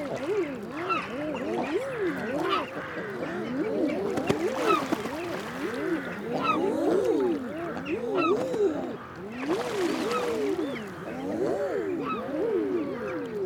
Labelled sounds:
Common Eider (Somateria mollissima)
- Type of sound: call